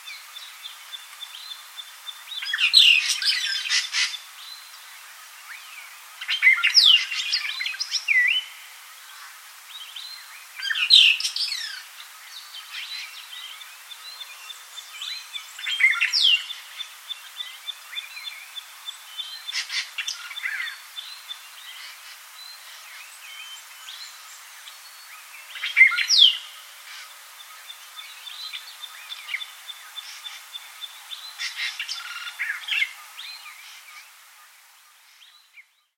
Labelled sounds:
Black-bellied Starling (Notopholia corusca)
- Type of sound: song